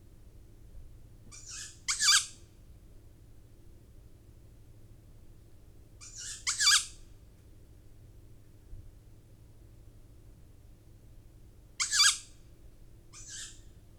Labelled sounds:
Tawny Owl (Strix aluco)
- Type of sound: call